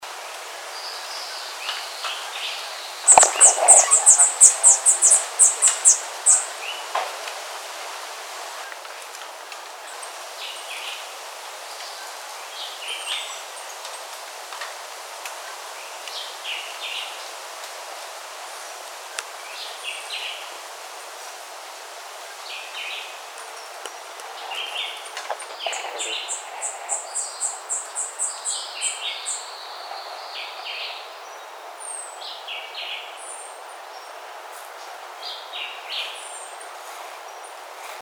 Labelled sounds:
Elfin Woods Warbler (Setophaga angelae)
- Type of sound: call, song
- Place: Maricao Forest, Puerto Rico
- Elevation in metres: 770
- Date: 2009-04-01 9:00